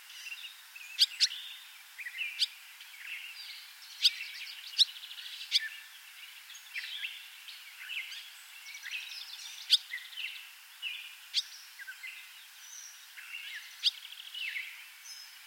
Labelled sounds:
Barn Swallow (Hirundo rustica)